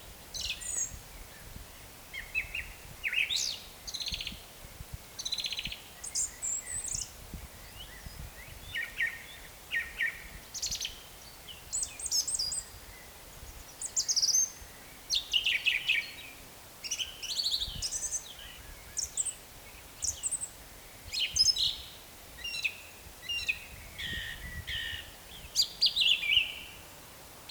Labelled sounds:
Song Thrush (Turdus philomelos)
- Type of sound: song